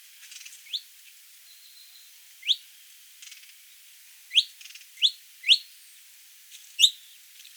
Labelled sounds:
Streak-backed Oriole (Icterus pustulatus)
- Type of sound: call
- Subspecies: pustulatus
- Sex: male
- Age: adult
- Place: Tres de Mayo, Emiliano Zapata, Morelos, Mexico
- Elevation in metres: 1500
- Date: 2020-07-26 08:00